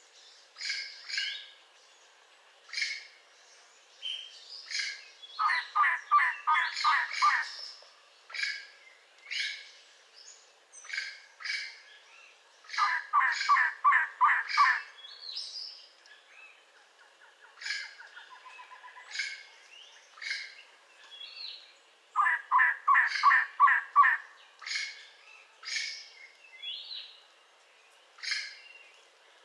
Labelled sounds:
Elegant Trogon (Trogon elegans)
- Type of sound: song